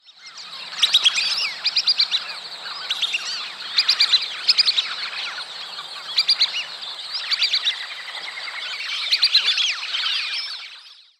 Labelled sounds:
Wandering Whistling Duck (Dendrocygna arcuata)
- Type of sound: call
- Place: Kakadu National Park (near Kakadu), Northern Territory, Australia
- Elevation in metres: 10
- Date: 2012-08-16 07:00